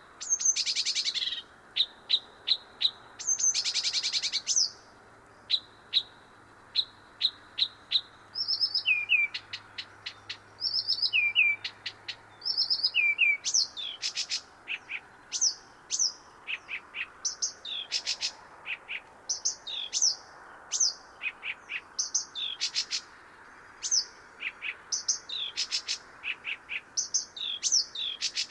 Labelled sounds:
Blyth's Reed Warbler (Acrocephalus dumetorum)